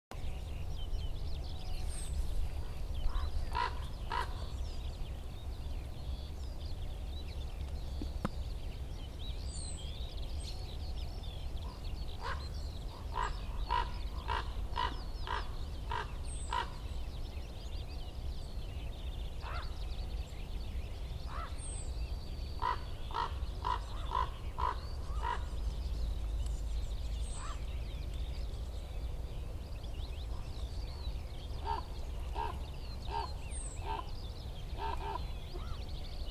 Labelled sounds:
Northern Raven (Corvus corax)
- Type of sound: call
- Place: Dahme-Spreewald (near Heidesee), Brandenburg, Germany
- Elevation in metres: 40
- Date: 2013-06-29 06:05